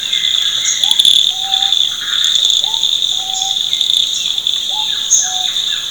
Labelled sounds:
MacKinlay's Cuckoo-Dove (Macropygia mackinlayi)
- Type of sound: song
- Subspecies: arossi
- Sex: male
- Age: adult
- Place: Mt. Balbi, Autonomous Region of Bougainville, Papua New Guinea
- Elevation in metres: 1981
- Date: 2022-11-07 06:34